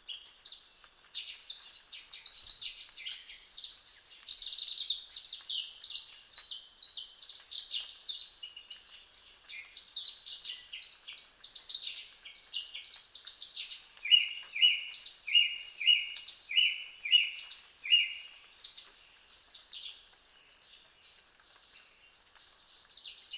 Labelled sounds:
Ochre-breasted Tanager (Chlorothraupis stolzmanni)
- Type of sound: song